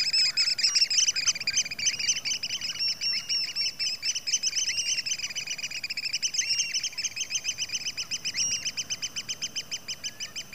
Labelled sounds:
Eurasian Oystercatcher (Haematopus ostralegus)
- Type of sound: nocturnal flight call